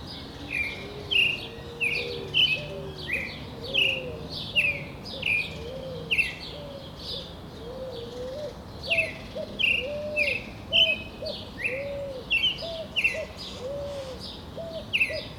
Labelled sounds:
Creamy-bellied Thrush (Turdus amaurochalinus)
- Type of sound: song